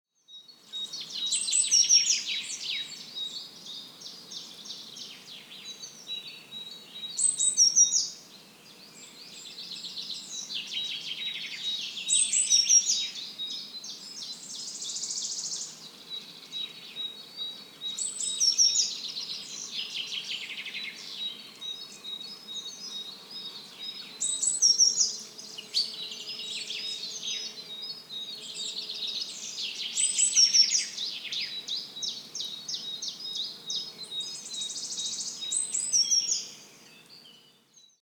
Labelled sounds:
Eurasian Blue Tit (Cyanistes caeruleus)
- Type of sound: song
- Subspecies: raddei
- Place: Darkesh, Maneh Va Samalqan, North Khorasan Province, Iran
- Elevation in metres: 1600
- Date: 2022-04-30 08:40